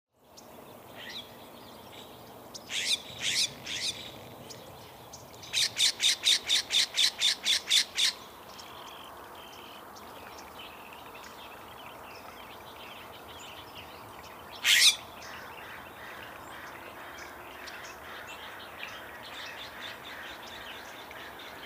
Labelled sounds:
California Scrub Jay (Aphelocoma californica)
- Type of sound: call, flight call
- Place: Navajo Canyon Open Space Preserve, San Diego, San Diego County, California, United States
- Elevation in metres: 60
- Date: 2017-01-08 09:47
- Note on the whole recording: flight at beginning and end of recording